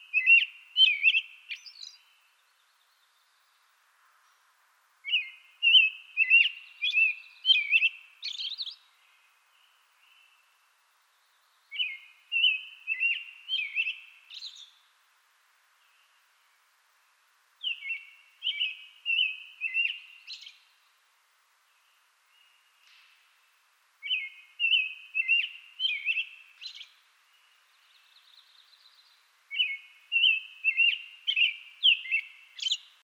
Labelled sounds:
American Robin (Turdus migratorius)
- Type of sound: song